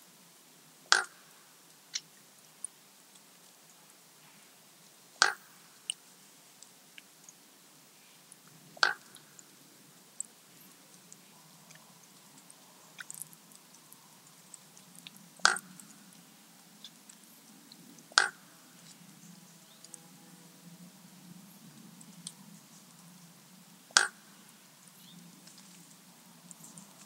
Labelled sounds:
Northern Raven (Corvus corax)
- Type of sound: call